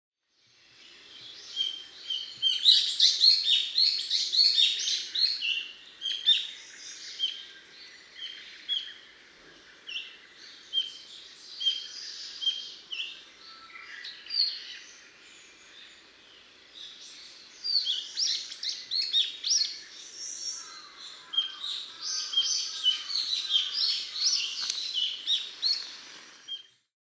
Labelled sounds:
Brown-eared Bulbul (Hypsipetes amaurotis)
- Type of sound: call
- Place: Tairo-Ike, Miyakejima, Japan
- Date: 2015-05-21 16:00